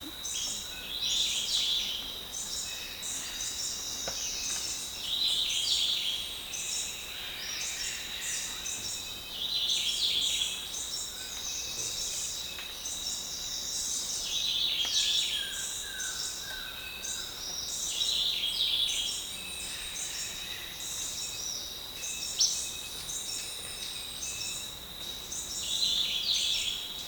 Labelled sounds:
Rufous-naped Greenlet (Pachysylvia semibrunnea)
- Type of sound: song
- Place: Parque Regional Barbas-Bremen, Filandia, Quindio. Sector Bremen-La Popa, Colombia
- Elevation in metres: 1800
- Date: 2007-11-07 06:00
- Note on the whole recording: REF: OHM004A 0855. Coro del amanecer. Interior de bosque maduro- 20 m del Mic. Vocalización natural. Trocha Bremen-Buenos Aires. Clima despejado